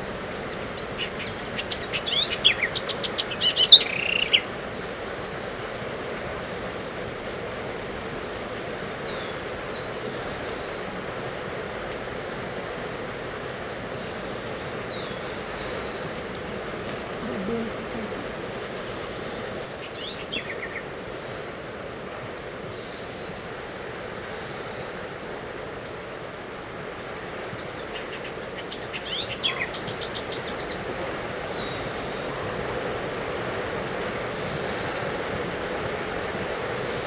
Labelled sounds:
House Wren (Troglodytes aedon)
- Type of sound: song